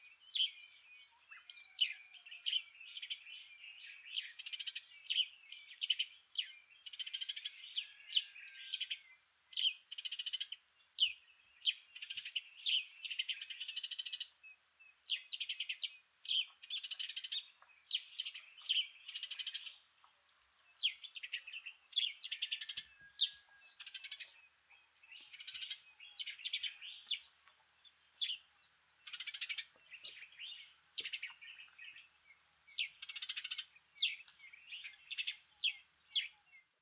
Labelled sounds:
Northern Grey-headed Sparrow (Passer griseus)
- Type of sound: call